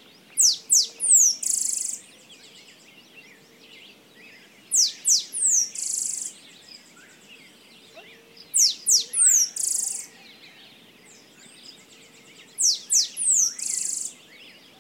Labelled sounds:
Black-capped Sparrow (Arremon abeillei)
- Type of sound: song